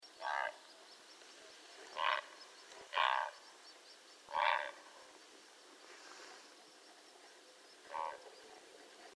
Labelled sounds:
Great Blue Heron (Ardea herodias)
- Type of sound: call
- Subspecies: wardi
- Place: Zona de Restauración Laguna Grande, Baja California, Mexico
- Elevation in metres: 10
- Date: 2021-05-14 17:52